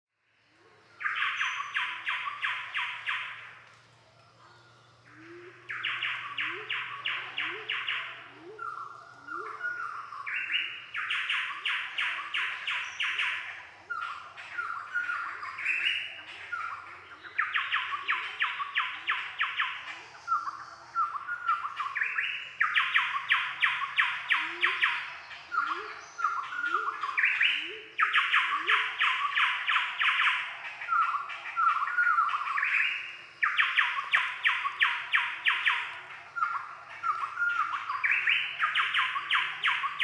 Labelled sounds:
Chowchilla (Orthonyx spaldingii)
- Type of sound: song
- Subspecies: spaldingii
- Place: Mona Mona, Mareeba Shire, Queensland, Australia
- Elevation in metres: 460
- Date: 2023-02-09 08:00